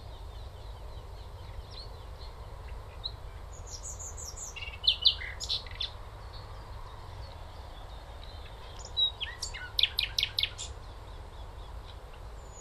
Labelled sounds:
Common Nightingale (Luscinia megarhynchos)
- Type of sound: song